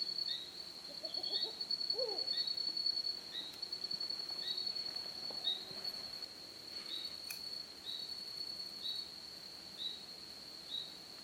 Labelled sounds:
Black-banded Owl (Strix huhula)
- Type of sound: call, duet, song
- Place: Reserva do Setor Sítio de Recreio Caraíbas-Goiânia, Goiás, Brazil
- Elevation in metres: 750
- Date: 2022-11-12 4:49